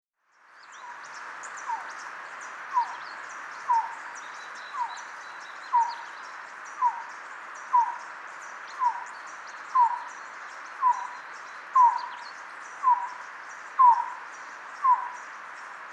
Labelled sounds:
Resplendent Quetzal (Pharomachrus mocinno)
- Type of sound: song
- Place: Mirador de Quetzales, km70 Cerro de la Muerte, San José, Costa Rica
- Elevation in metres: 2750
- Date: 2010-03-18 07:20
- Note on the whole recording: (Background: Green Violetear, Grey-breasted Wood Wren)